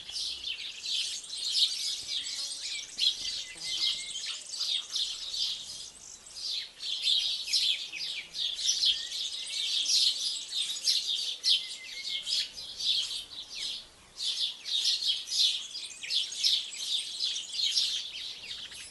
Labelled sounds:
House Sparrow (Passer domesticus)